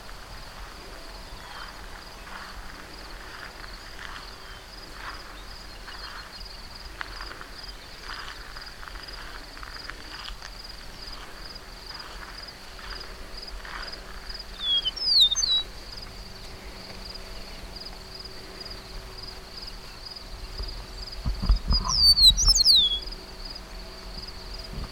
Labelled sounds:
Eastern Meadowlark (Sturnella magna)
- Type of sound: song